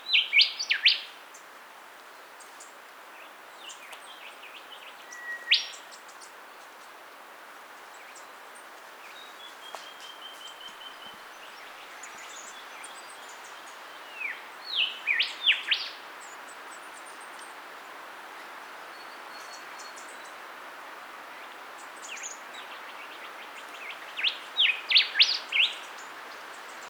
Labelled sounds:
Rufous Whistler (Pachycephala rufiventris)
- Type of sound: song